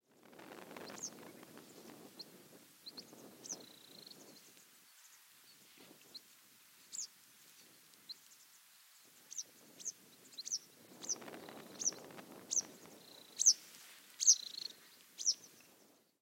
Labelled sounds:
Eastern Yellow Wagtail (Motacilla tschutschensis)
- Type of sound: call
- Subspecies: plexa
- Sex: female
- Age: adult
- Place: Taymylyr, Bulunsky District, Sakha Republic, Russian Federation
- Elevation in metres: 20
- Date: 2016-07-13 10:31